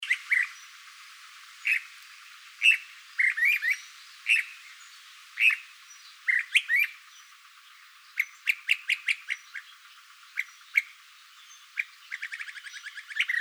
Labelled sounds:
Brown-crested Flycatcher (Myiarchus tyrannulus)
- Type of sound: call
- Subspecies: magister
- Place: Portal, Arizona, United States
- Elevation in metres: 1400
- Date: 2012-07-12 09:51
- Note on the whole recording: interaction calls of multiple birds